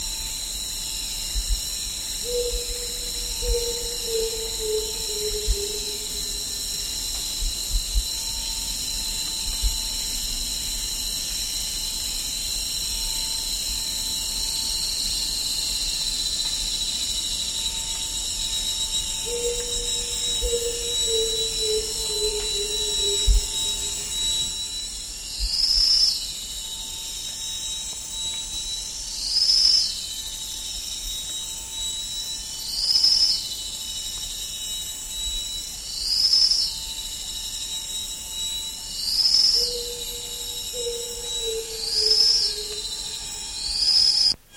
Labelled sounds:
Short-toed Coucal (Centropus rectunguis)
- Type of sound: song
- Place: Sungai Wain Protection Forest, East Kalimantan, Borneo, Indonesia
- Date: 2001-12-22
- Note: Previously published on AVoCet as AV4937. Certainty: 100%. ID determined by: not seen [Ed.: good match for XC 19117 but not for any C. sinensis song]. GPS: xeno-canto. Habitat: in primary forest at the edge of a natural clearing a long way from the real forest edge